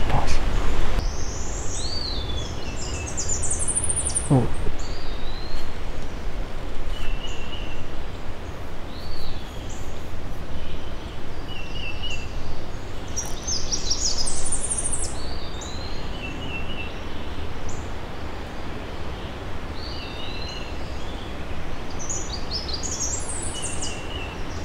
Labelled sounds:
Tennessee Warbler (Leiothlypis peregrina)
- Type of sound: song